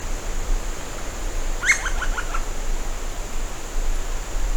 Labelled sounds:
Kaempfer's Woodpecker (Celeus obrieni)
- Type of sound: song, canto/song
- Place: estrada sentido rio Grajaú, Grajaú, Maranhão, Brazil
- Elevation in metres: 250
- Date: 2011-06-13 09:00